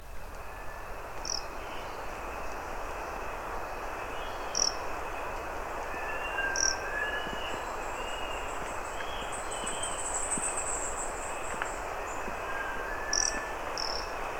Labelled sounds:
Merida Sunangel (Heliangelus spencei)
- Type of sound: call
- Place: Pico Humboldt trail, Merida, Venezuela
- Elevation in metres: 2000
- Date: 1997-04-19 09:15
- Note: ID certainty 100%. (Archiv. tape 59 side A track 32 seq. A)